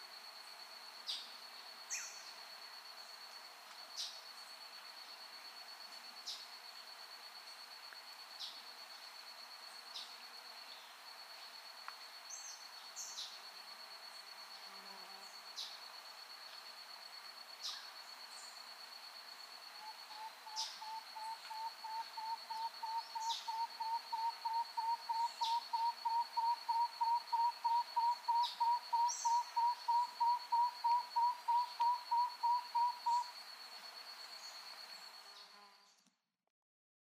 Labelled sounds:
Spotted Bamboowren (Psilorhamphus guttatus)
- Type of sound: song